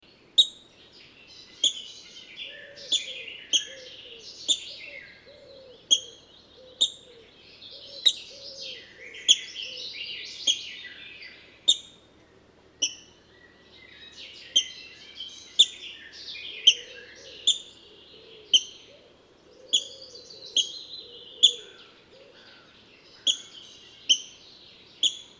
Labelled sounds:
Water Rail (Rallus aquaticus)
- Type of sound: Territorial call
- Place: Mullsjön, Hjo, Västergötland, Sweden
- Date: 2010-06-13 08:54